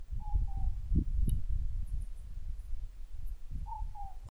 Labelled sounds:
Morepork (Ninox novaeseelandiae)
- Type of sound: song
- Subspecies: leucopsis
- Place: Ansons Bay, Tasmania, Australia
- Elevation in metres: 30
- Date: 2016-12-01 20:00